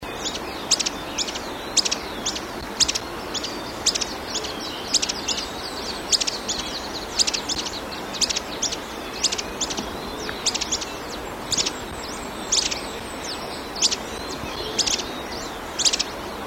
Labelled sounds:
White-throated Tyrannulet (Mecocerculus leucophrys)
- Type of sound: dawnsong
- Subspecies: leucophrys
- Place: La Rioja: Intihuasi, 3.4 km NW El Cantadero, Serranía de Velasco, Argentina
- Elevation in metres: 1130
- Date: 2019-10-31 06:18
- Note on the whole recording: Same individual. Moving tail from side to side while singing